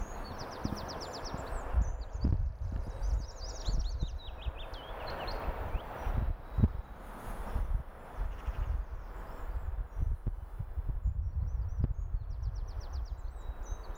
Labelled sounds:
Willow Warbler (Phylloscopus trochilus)
- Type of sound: song
- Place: Cork, Cork City, County Cork, Ireland
- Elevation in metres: 0
- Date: 2017-04-12 17:00
- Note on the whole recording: Presumed pure Willow Warbler giving 'mixed song', switching between typical Willow Warbler crystallised song strophes and a Common Chiffchaff-like song. In terms of appearance, the bird looked like a Willow Warbler, though, of course, any putative Willow Warbler x Common Chiffchaff hybrid may closely resemble one or other of the parent species. Nevertheless, the Willow Warbler song was typical, yet the Common Chiffchaff elements were a somewhat imperfect approximation. (Presumed) pure Willow Warblers have been documented giving such 'mixed song', and that is what I presume the bird most likely was